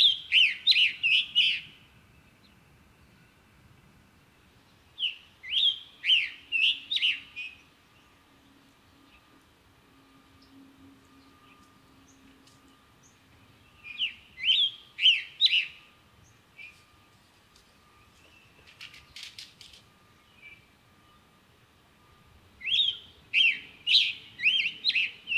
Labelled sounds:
Scarlet Tanager (Piranga olivacea)
- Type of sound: song